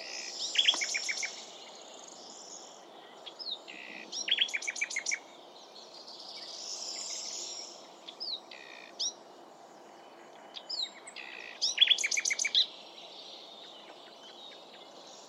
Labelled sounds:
Common Nightingale (Luscinia megarhynchos)
- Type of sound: song